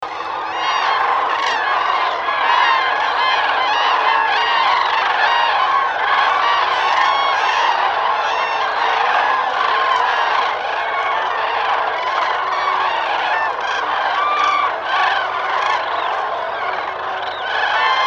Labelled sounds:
Common Crane (Grus grus)
- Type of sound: call
- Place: Lake Chelekleka, Ethiopia
- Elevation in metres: 1900
- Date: 2015-01-11 06:40
- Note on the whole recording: calls from hundreds of birds at their communal roost at dawn, with various small groups leaving